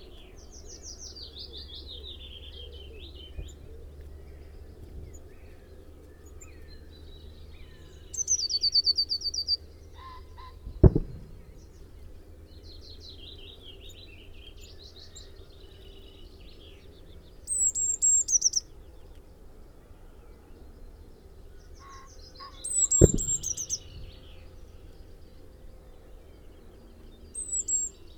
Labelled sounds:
Eurasian Blue Tit (Cyanistes caeruleus)